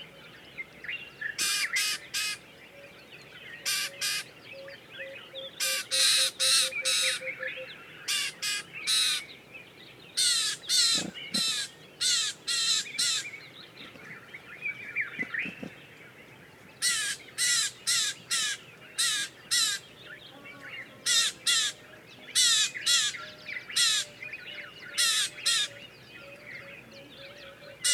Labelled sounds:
Rattling Cisticola (Cisticola chiniana)
- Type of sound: call